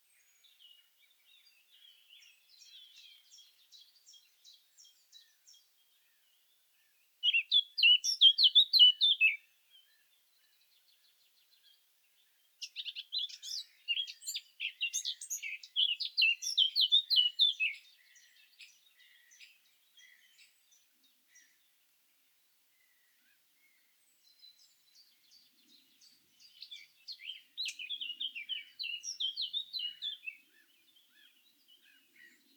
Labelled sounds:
Eurasian Blackcap (Sylvia atricapilla)
- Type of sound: song
- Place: Bernissart, Hainaut, Wallonie, Belgium
- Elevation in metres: 20
- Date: 2019-04-08 08:00